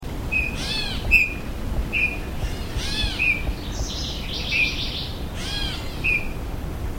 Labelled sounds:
Baltimore Oriole (Icterus galbula)
- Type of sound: call
- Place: Palmyra, NJ, United States
- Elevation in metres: 5
- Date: 2006-07-04